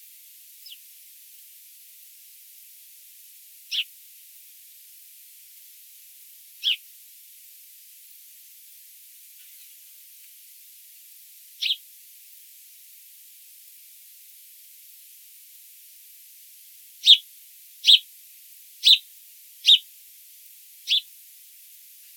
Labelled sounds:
House Sparrow (Passer domesticus)
- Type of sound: call